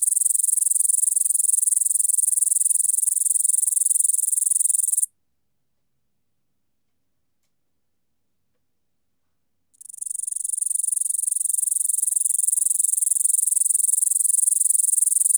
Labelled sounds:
Upland Green Bush-cricket (Tettigonia cantans)
- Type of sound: calling song